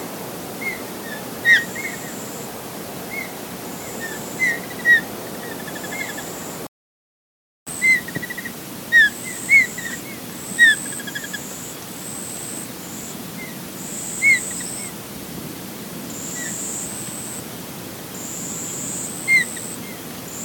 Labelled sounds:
Northern White-fringed Antwren (Formicivora intermedia)